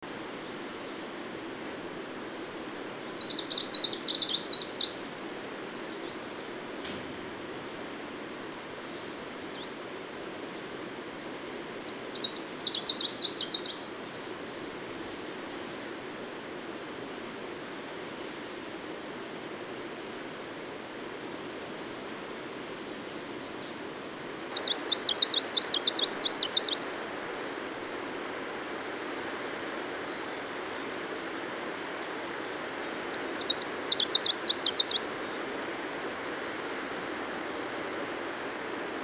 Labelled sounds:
Green Warbler (Phylloscopus nitidus)
- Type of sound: song
- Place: Stepantsminda, Mtskheta-Mtianeti, Georgia
- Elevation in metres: 1700
- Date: 2009-05-27 08:00